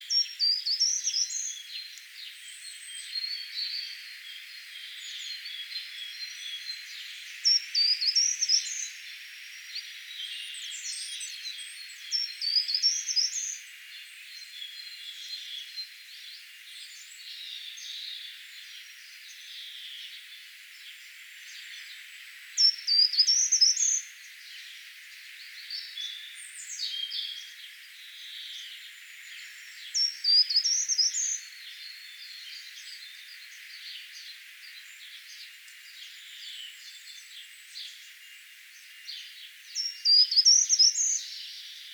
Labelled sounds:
Short-toed Treecreeper (Certhia brachydactyla)
- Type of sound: song
- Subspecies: brachydactyla
- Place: Hermsdorf, Berlin, Germany
- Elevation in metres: 50
- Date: 2014-04-02 8:51